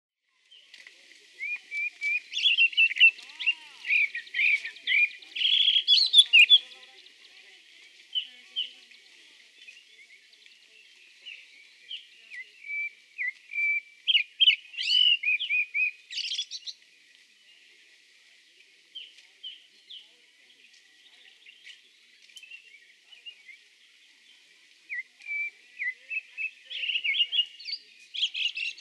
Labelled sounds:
Indian Blackbird (Turdus simillimus)
- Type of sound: song
- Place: Eravikulam NP, Idukki County, Kerala, India
- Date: 2017-04-15 9:30